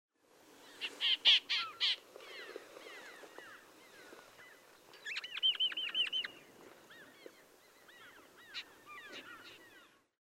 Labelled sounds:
Red-fronted Rosefinch (Carpodacus puniceus)